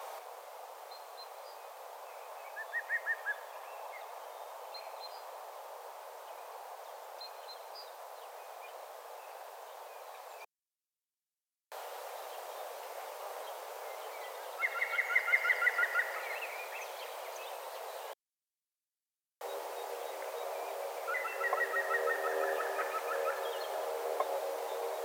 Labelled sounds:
European Green Woodpecker (Picus viridis)
- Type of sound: call
- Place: Augsburg, Siebentischwald, near Preßmarsches Gut, Germany
- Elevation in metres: 500
- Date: 2016-04-20 15:00
- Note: "3 differ. cuts" -- in mixed forest - at a treelined lane by a large open area -sound was trapped - recorder was fastened there in a apple tree